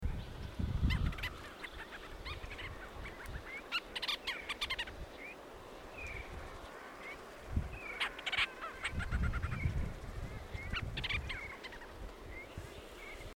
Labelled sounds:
Leach's Storm Petrel (Hydrobates leucorhous)
- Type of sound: call
- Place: Triangle Island, British Columbia, Canada
- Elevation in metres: 160
- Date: 2018-06-24 01:00
- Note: Nocturnal recording at mixed breeding colony of Cassin's Auklet, Leach's Storm-Petrel, Common Murre, Tufted Puffin and Glaucous-winged Gull